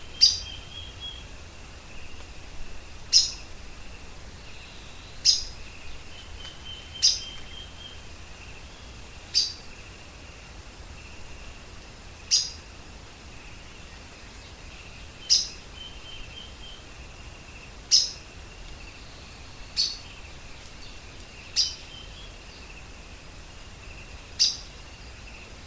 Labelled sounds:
Rufous-breasted Leaftosser (Sclerurus scansor)
- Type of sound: aberrant, song
- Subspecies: cearensis
- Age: adult
- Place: Crato, Ceará, Brazil
- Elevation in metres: 950
- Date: 2022-02-08 10:36